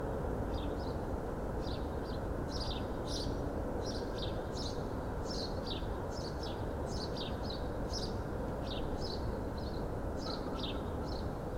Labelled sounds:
House Sparrow (Passer domesticus)
- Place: Ferrol (cerca de Narón), A Coruña, Galicia, Spain
- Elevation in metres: 10
- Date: 2021-08-18 08:00